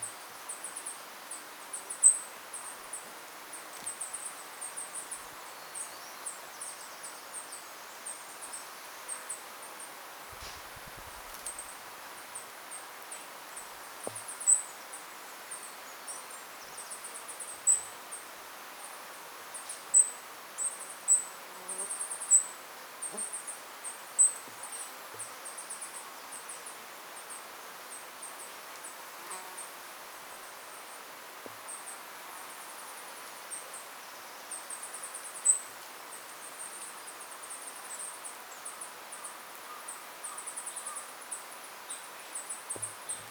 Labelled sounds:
Flamecrest (Regulus goodfellowi)
- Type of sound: song